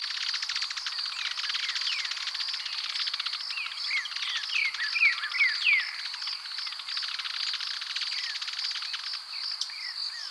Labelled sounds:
Chinchipe Spinetail (Synallaxis chinchipensis)
- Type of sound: rattle
- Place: Jaén area, Cajamarca, Peru
- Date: 2007-12-26 17:10
- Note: ID certainty 100%. (Archiv. tape 522 side A track 102 seq. A)